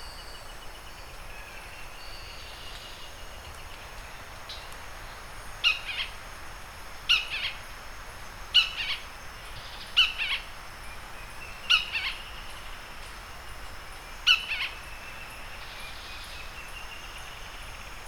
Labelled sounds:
Ruddy Spinetail (Synallaxis rutilans)